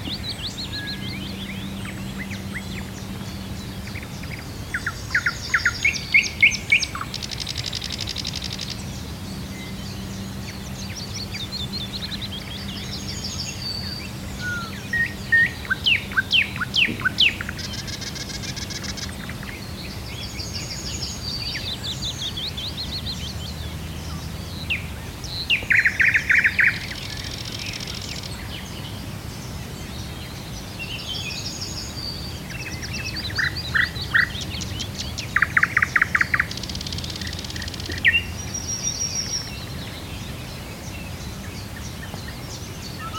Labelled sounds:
Thrush Nightingale (Luscinia luscinia)
- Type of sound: song